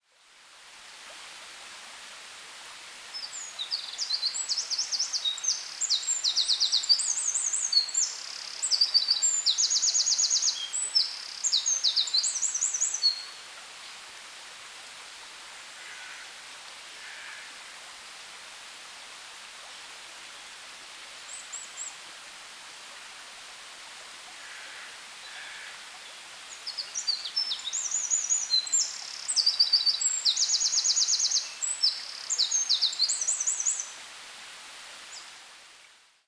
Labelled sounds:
Eurasian Wren (Troglodytes troglodytes)
- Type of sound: song
- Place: Tobel, Schlins, Vorarlberg, Austria
- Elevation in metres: 550
- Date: 2021-06-20 08:30
- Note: ZOOM H4n Pro, amplified 5x + highpass filter 1000Hz 6dB (Audacity), Individuum 2